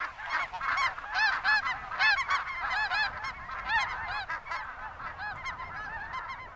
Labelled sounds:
Ross's Goose (Anser rossii)
- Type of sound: call
- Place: Salton Sea, CA, United States
- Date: 2007-02-14 09:05
- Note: ID certainty 100%. (Archiv. tape 500 side A track 61 seq. A)